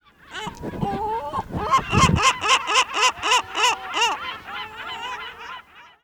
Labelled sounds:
Yellow-legged Gull (Larus michahellis)
- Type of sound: song
- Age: adult
- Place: Arrondissement de Marseille (near Marseille), Bouches-du-Rhone, Provence-Alpes-Côte d'Azur, France
- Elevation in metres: 0
- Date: 2023-03-07